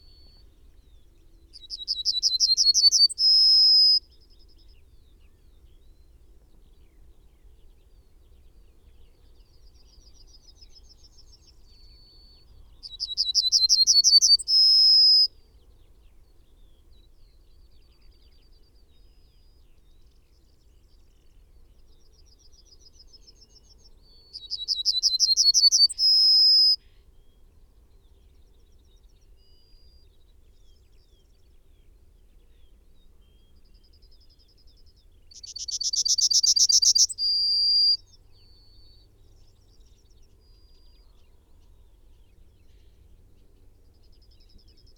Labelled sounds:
Yellowhammer (Emberiza citrinella)
- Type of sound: song